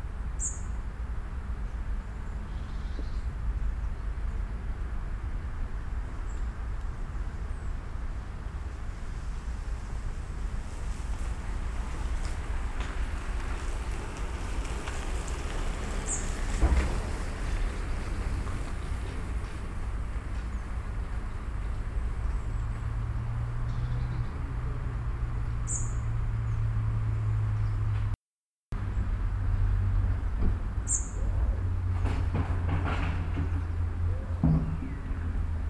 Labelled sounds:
Song Thrush (Turdus philomelos)
- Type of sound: call